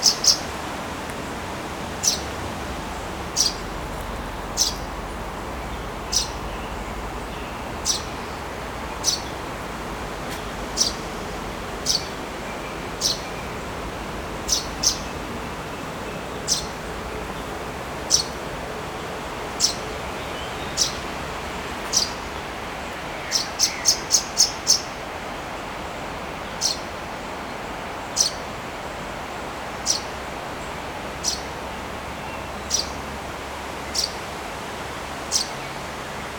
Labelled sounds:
Common Chaffinch (Fringilla coelebs)
- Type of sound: begging call